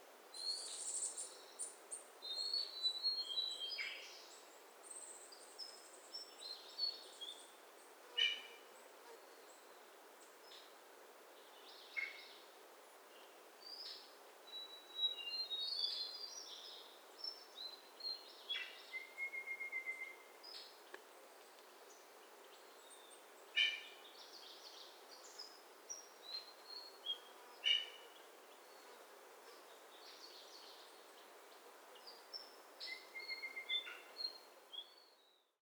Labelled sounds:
Rufous-capped Babbler (Cyanoderma ruficeps)
- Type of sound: song